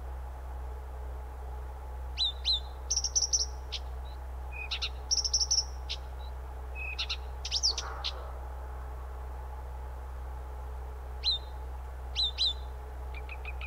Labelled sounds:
Blyth's Reed Warbler (Acrocephalus dumetorum)